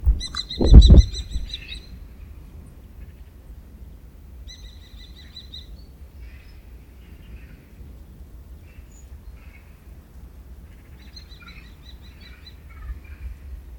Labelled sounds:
Common Kestrel (Falco tinnunculus)
- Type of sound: call
- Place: Anatoliki Attiki (near Vravrona), Attica, Attica, Greece
- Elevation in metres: 10
- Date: 2018-01-21 08:00
- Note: I think it was Accipiter nisus. Not sure though